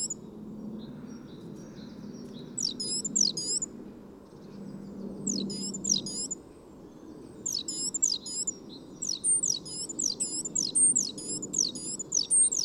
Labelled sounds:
Great Tit (Parus major)